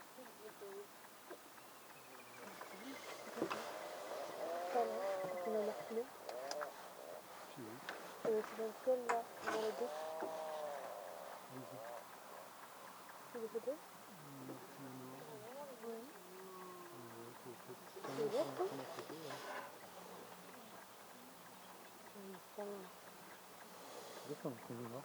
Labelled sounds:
Atlantic Puffin (Fratercula arctica)